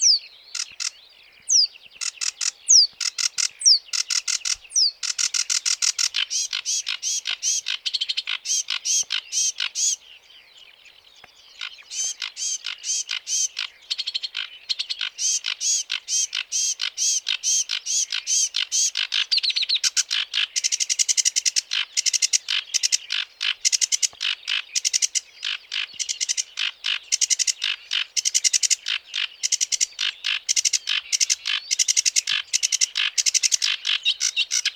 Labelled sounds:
Sedge Warbler (Acrocephalus schoenobaenus)
- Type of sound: song